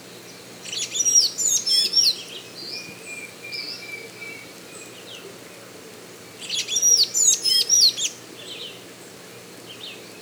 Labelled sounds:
Golden-chevroned Tanager (Thraupis ornata)
- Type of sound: song
- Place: Rio Bonito de Baixo - Nova Friburgo - RJ, Brazil
- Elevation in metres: 800
- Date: 2021-10-15 17:45